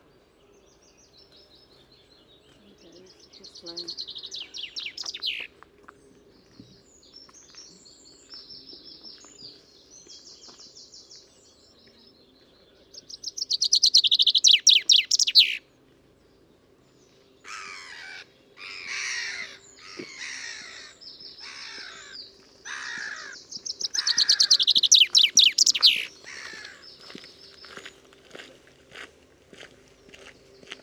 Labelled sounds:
Common Chaffinch (Fringilla coelebs)
- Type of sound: song, footsteps, human voices, aircraft noise
- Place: RSPB Ham Wall, Somerset, England, United Kingdom
- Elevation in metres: 0
- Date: 2023-05-17 13:10